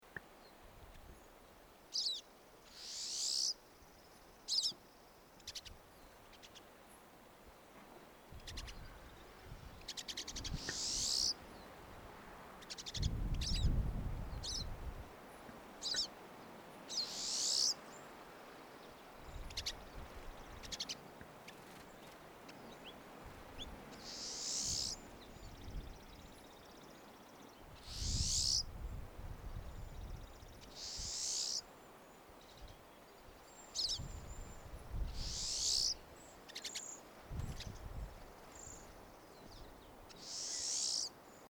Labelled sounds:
Pine Siskin (Spinus pinus)
- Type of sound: call
- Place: Fairmont RV Park, Silver Bow County, Montana, United States
- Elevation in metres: 1600
- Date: 2013-05-28 11:35